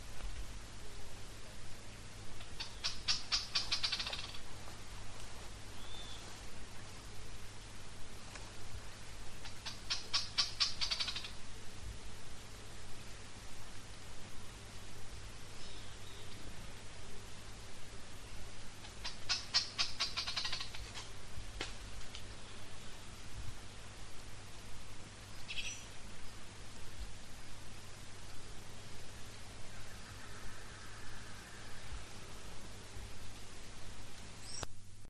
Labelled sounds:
Rufous-necked Foliage-gleaner (Syndactyla ruficollis)
- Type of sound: song